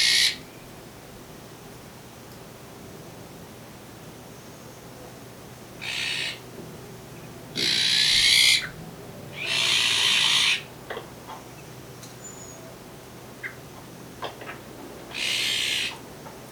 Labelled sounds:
Iberian Magpie (Cyanopica cooki)
- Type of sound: call